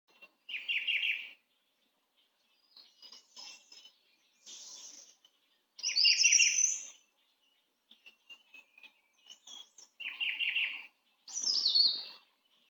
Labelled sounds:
Blyth's Shrike-babbler (Pteruthius aeralatus)
- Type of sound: song
- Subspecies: lingshuiensis
- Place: Hainan, China
- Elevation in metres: 1000
- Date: 2021-03-14 10:38